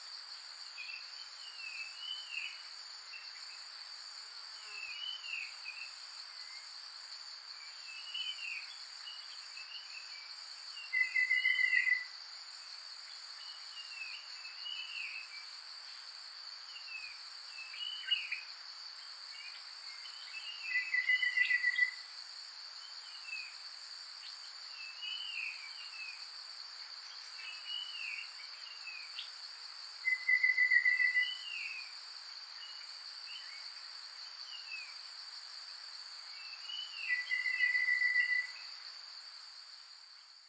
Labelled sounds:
Buff-chested Babbler (Cyanoderma ambiguum)
- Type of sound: song